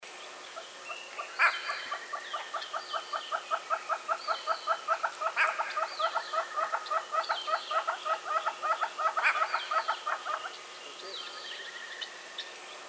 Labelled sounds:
Northern Red-billed Hornbill (Tockus erythrorhynchus)
- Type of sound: song
- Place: Baringo Cliffs, Lake Baringo, Kenya
- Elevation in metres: 1000
- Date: 2018-11-20 07:56